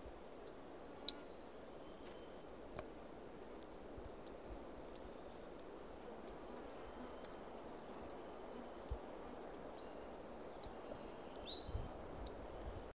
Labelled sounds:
Dark-eyed Junco (Junco hyemalis)
- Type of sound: call